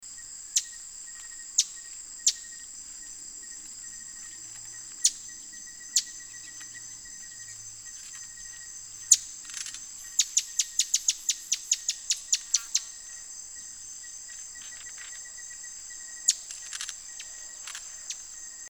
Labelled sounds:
Fiery Topaz (Topaza pyra)
- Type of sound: call
- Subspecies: pyra
- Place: Mitu, Vaupes, Colombia
- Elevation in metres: 190
- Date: 2011-06-12 12:00
- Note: calls from a male bird high in a tall flowering tree, in terra firme forest